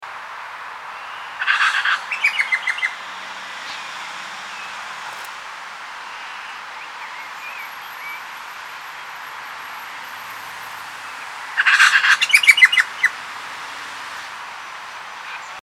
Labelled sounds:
Red Wattlebird (Anthochaera carunculata)
- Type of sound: call
- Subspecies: carunculata
- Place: Belmont, Greater Geelong City, Victoria, Australia
- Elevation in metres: 0
- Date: 2015-10-17 08:11